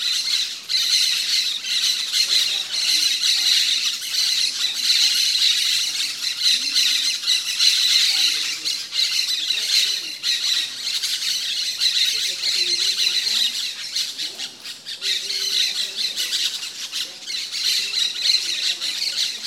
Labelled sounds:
Orange-chinned Parakeet (Brotogeris jugularis)